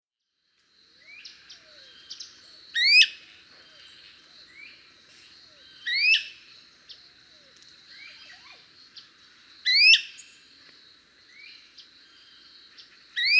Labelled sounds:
Great Crested Flycatcher (Myiarchus crinitus)
- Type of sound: call
- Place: Carara NP area, Puntarenas, Costa Rica
- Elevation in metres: 10
- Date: 2010-03-22 17:30
- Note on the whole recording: (Background: Cocoa Woodcreeper, Barred Antshrike, Tityra, Oropendola)